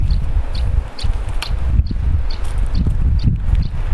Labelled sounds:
Jalca Tapaculo (Scytalopus frankeae)
- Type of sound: song
- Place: Above Pte. Carrizales, Junin., Peru
- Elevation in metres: 3650
- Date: 2009-12-03 09:02